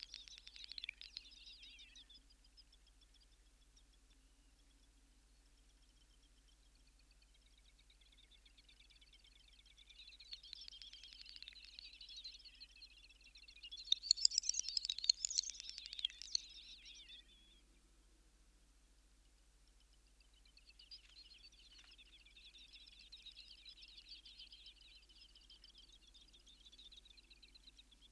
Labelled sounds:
Great Snipe (Gallinago media)